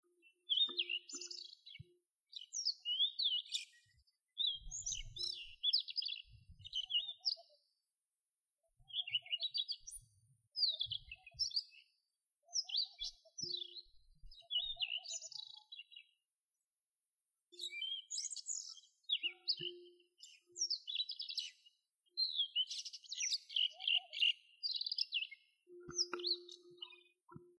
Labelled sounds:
Rufous-tailed Scrub Robin (Cercotrichas galactotes)
- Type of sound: song
- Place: Dibba Al Fujairah, Fujairah, United Arab Emirates
- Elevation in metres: 50
- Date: 2008-09-08 10:30